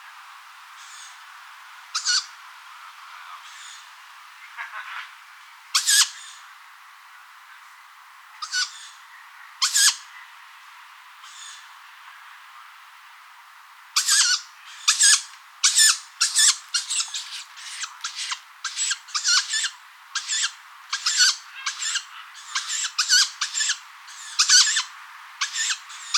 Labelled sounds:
Tawny Owl (Strix aluco)
- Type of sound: begging call